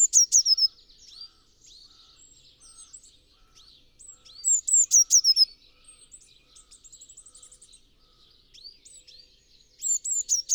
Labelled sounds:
Eurasian Blue Tit (Cyanistes caeruleus)